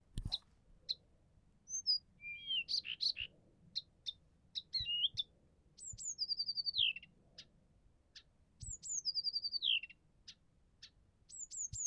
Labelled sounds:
Blyth's Reed Warbler (Acrocephalus dumetorum)
- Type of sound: song
- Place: Uppsala, Uppsala län, Sweden
- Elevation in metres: 10
- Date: 2020-07-02 00:30